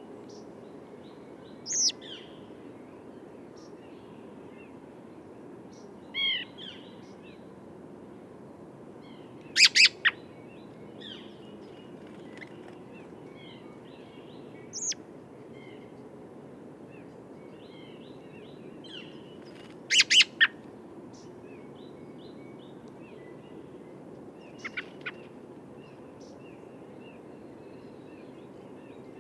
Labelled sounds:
American Robin (Turdus migratorius)
- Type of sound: call